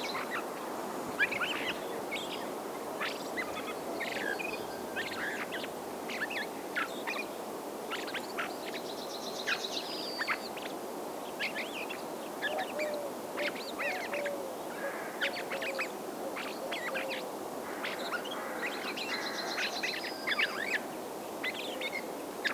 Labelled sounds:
Fieldfare (Turdus pilaris)
- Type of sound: song